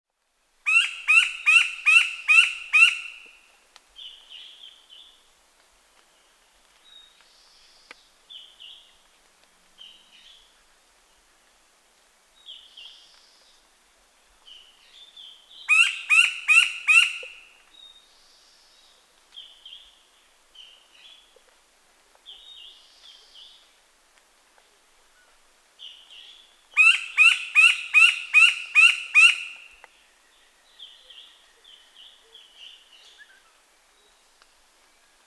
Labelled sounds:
Helmeted Woodpecker (Celeus galeatus)
- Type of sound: canto
- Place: Parque Estadual de Intervales, Brazil
- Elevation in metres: 950
- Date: 2019-05-30 08:10